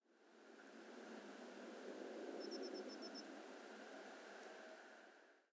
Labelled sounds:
Dunnock (Prunella modularis)
- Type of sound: flight call
- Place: Tychy Hetmańska (near Tychy), Tychy, śląskie, Poland
- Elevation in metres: 260
- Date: 2019-10-06 06:06